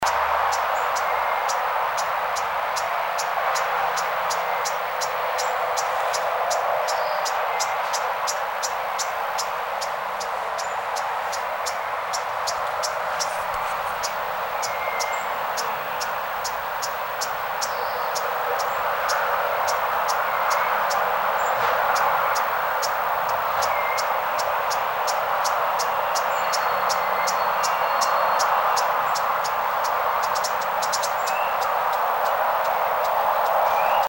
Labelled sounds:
Dusky Hummingbird (Phaeoptila sordida)
- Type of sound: call
- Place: Hotel Mission los Angeles, Oaxaca City, Oaxaca, Mexico
- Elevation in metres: 1600
- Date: 2009-01-31 06:40
- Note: Natural calls from individual as it foraged at a Bird-of-Paradise flower on hotel grounds